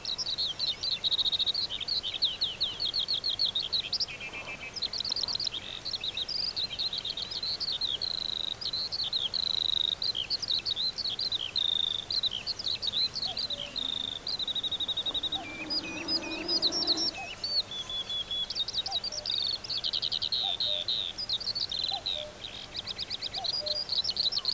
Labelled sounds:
Eurasian Skylark (Alauda arvensis)